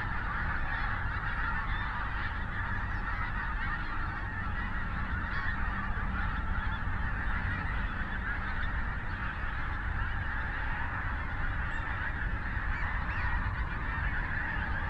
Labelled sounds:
Pink-footed Goose (Anser brachyrhynchus)